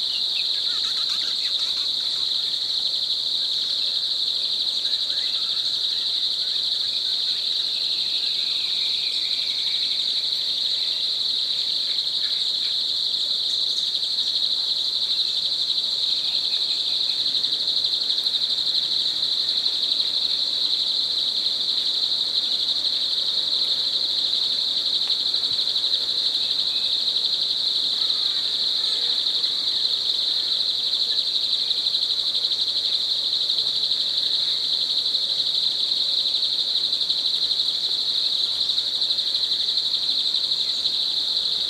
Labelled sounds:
Tanzanian Illadopsis (Illadopsis distans)